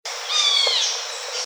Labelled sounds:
Rufous-winged Woodpecker (Piculus simplex)
- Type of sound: call
- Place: Reserva Biologica Carara, Costa Rica
- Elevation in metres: 280
- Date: 2002-04-29 00:00